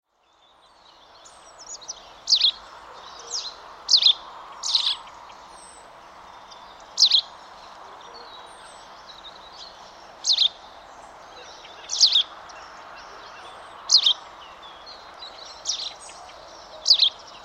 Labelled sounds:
White Wagtail (Motacilla alba)
- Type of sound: call
- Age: adult, juvenile
- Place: Sisalde, Ames, A Coruña, Galicia, Spain
- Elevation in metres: 30
- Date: 2022-11-04 19:00
- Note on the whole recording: A little group of wagtails calling while foraging on a waterlogged meadow